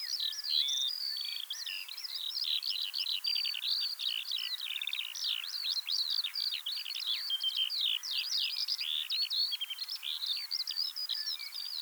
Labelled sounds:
Eurasian Skylark (Alauda arvensis)
- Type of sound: song